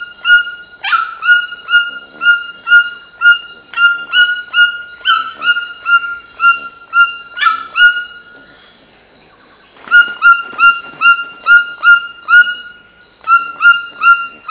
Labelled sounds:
White-throated Toucan (Ramphastos tucanus)
- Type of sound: call